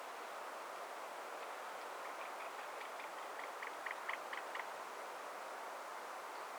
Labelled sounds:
Common Moorhen (Gallinula chloropus)
- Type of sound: alarm call, call
- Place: Saint-Pierre-Quiberon, Morbihan, Bretagne, France
- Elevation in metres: 10
- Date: 2020-04-05 04:36
- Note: NocMig recording. A flighing bird, no echo